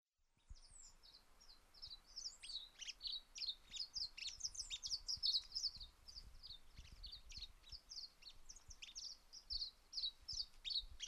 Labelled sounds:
Glossy Flowerpiercer (Diglossa lafresnayii)
- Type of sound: song
- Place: Reserva Yanacocha, Pichincha, Ecuador
- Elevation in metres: 3500
- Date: 2018-06-08 08:03
- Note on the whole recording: Song from 2 individuals